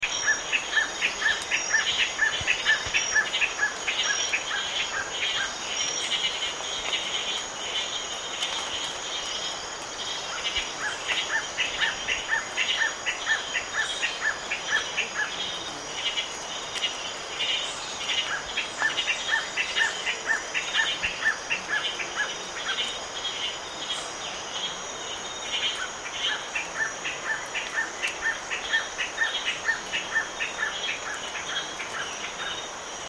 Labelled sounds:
Jet Antbird (Cercomacra nigricans)
- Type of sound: call
- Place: Cana, Darien Province, Panama
- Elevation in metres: 500
- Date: 2009-06-28 7:00